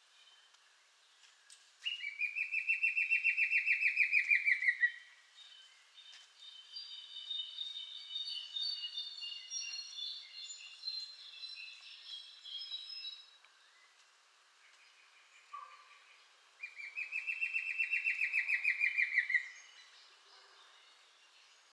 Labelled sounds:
Ivory-billed Woodcreeper (Xiphorhynchus flavigaster)
- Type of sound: song